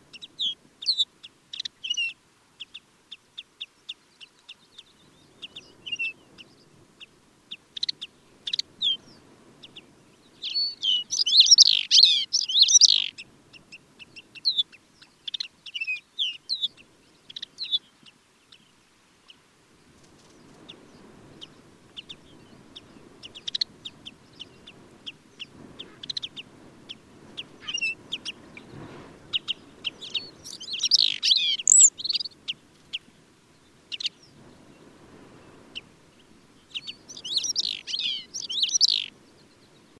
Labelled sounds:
Lapland Longspur (Calcarius lapponicus)